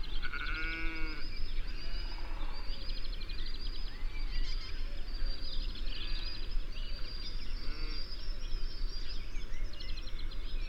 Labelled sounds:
Common Sandpiper (Actitis hypoleucos)